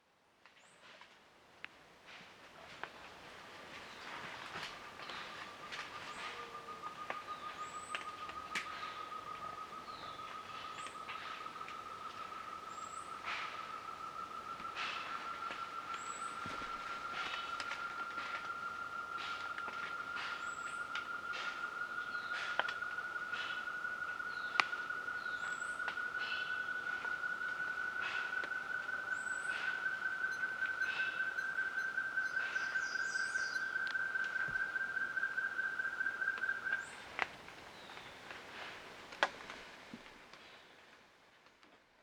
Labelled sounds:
Barred Antthrush (Chamaeza mollissima)
- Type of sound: song
- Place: Finca Buenos Aires, Vereda Los Alpes, Recetor, Casanare, Colombia
- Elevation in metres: 2050
- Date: 2015-04-13 08:25
- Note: ID accurancy: 90%. Habitat: Low montane second growth forest. Distance to mic: 20 m. Tascam DR-100MKII, Tascam DR-100MKII, Sennheiser ME66 Reference: 150413_2367B